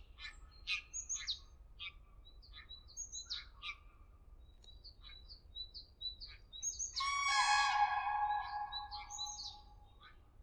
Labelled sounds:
Common Crane (Grus grus)